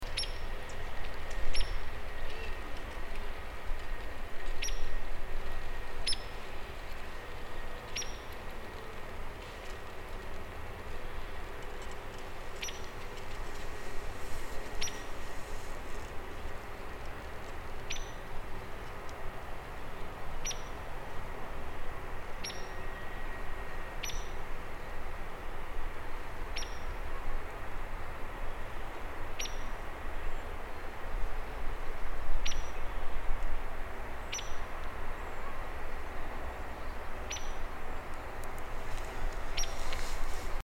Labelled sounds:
Hairy Woodpecker (Leuconotopicus villosus)
- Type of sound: call
- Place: Somenos Marsh, Timbercrest access, Duncan, Vancouver Island, BC, Canada
- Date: 2013-02-21 12:45